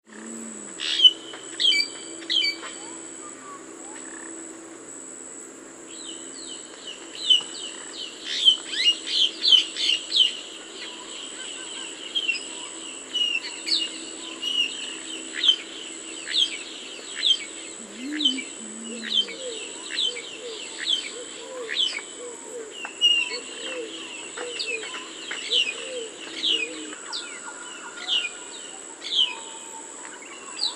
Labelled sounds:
Red-cheeked Parrot (Geoffroyus geoffroyi)
- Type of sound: call
- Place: Indonesia Batanta Island, Papua Barat, Indonesia
- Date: 2009-07-24